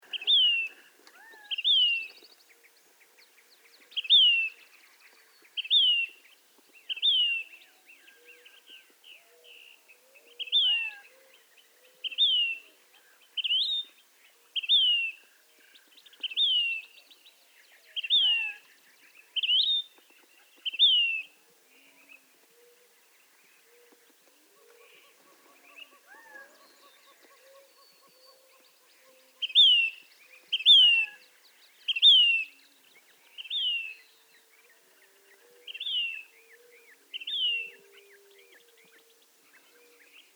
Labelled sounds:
Say's Phoebe (Sayornis saya)
- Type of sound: song
- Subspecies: quiescens
- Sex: male
- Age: adult
- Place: Leslie Canyon National Wildlife Refuge, Cochise County, Arizona, United States
- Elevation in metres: 1400
- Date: 2020-05-21 05:56
- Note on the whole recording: singing from several perches on a corral in grassland; interval shortened at 2:31 by a minute or so; singing at sunrise, not really at dawn--not sure this is a dawn song, since this sort of song also given during the day at times